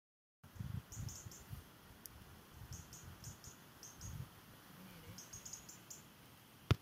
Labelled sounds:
European Robin (Erithacus rubecula)
- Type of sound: call
- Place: Orbetello (Bosco della Patanella), Province of Grosseto, Tuscany, Italy
- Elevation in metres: 0
- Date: 2022-10-22 17:00